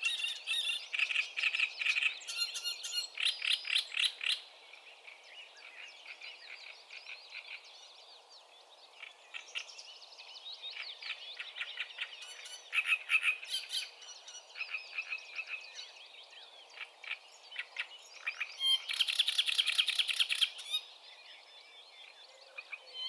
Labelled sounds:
Great Reed Warbler (Acrocephalus arundinaceus)
- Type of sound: song